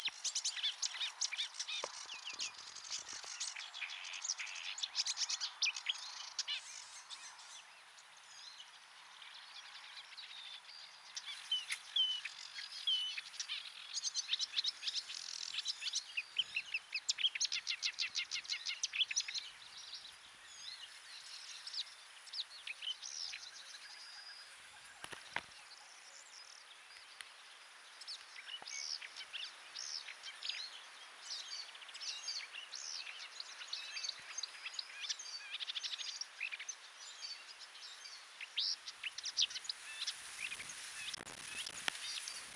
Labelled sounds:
Marsh Warbler (Acrocephalus palustris)
- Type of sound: song
- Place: Gmina Osieczna (near Berdychowo), leszczyński, Greater Poland Voivodeship, Poland
- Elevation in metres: 70
- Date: 2022-05-22 10:30